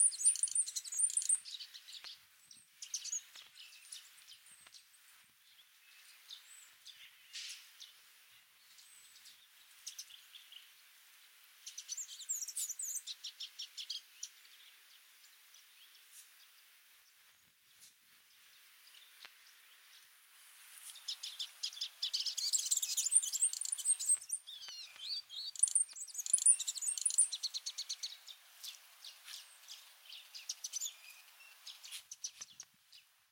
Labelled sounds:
Beautiful Sunbird (Cinnyris pulchellus)
- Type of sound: song